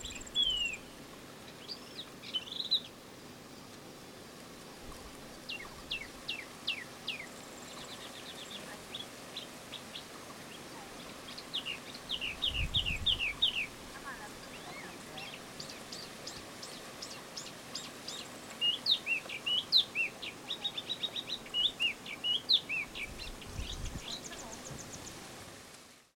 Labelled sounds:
Spot-throated Babbler (Pellorneum albiventre)
- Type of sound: song